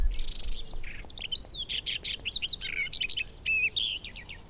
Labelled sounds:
Barred Warbler (Curruca nisoria)
- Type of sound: call, song
- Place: Busör, Halland County, Sweden
- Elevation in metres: 10
- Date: 2019-06-14 06:00